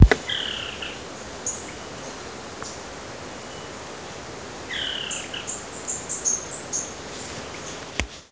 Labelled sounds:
Collared Trogon (Trogon collaris)
- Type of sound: call
- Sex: male
- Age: adult
- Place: Reserva natural Pirineos Apia, Colombia
- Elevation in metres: 1700
- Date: 2018-08-16 10:01